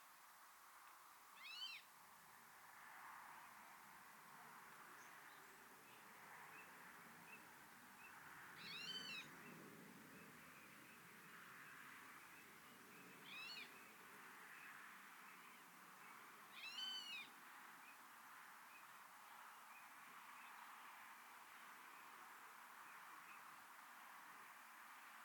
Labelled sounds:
Water Rail (Rallus aquaticus)
- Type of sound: call